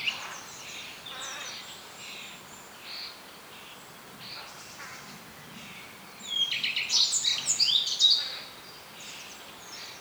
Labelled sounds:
Common Redstart (Phoenicurus phoenicurus)
- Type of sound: song